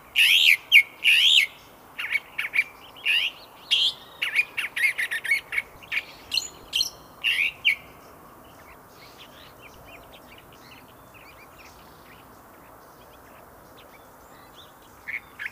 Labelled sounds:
California Thrasher (Toxostoma redivivum)
- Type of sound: call